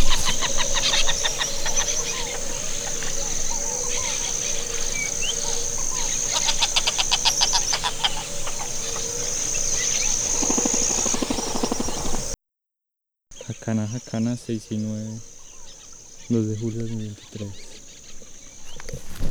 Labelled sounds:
Wattled Jacana (Jacana jacana)
- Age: adult
- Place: respaldo Caimanera, Sucre, Colombia
- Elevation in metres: 0
- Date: 2023-08-02 06:00